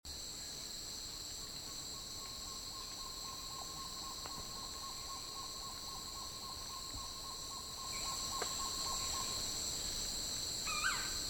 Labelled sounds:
Black-tailed Trogon (Trogon melanurus)
- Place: PNN Chiribiquete, cunaré- Amú, Colombia
- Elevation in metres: 350
- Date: 2001-01-02